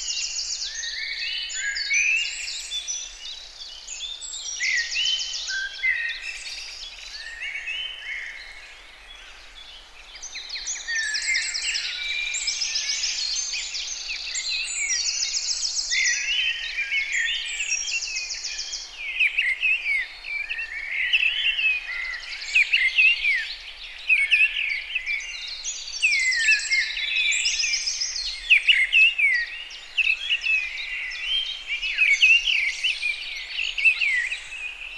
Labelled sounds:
Mistle Thrush (Turdus viscivorus)
- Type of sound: call